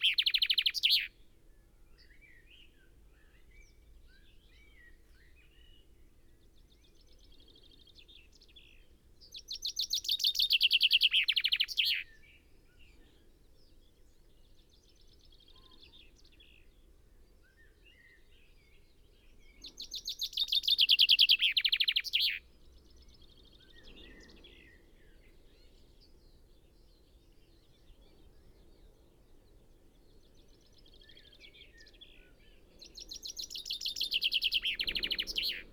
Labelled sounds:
Common Chaffinch (Fringilla coelebs)
- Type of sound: song